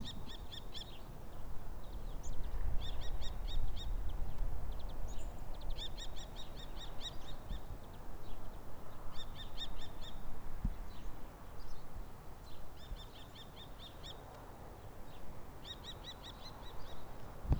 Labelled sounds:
Common Kestrel (Falco tinnunculus)
- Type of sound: flight call
- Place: Rossa do Veiga, Portugal
- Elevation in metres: 20
- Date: 2022-11-19 07:08